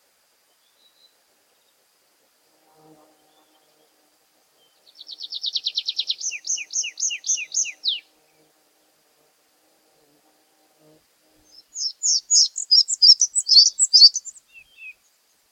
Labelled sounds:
Semicollared Flycatcher (Ficedula semitorquata)
- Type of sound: song